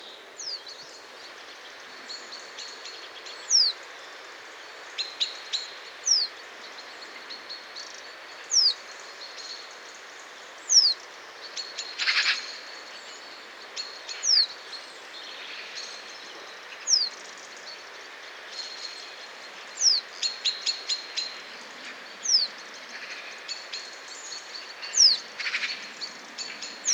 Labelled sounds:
Common Reed Bunting (Emberiza schoeniclus)
- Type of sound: call
- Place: Gif-sur-Yvette, Essonne, Île-de-France, France
- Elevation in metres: 70
- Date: 2020-12-12 08:00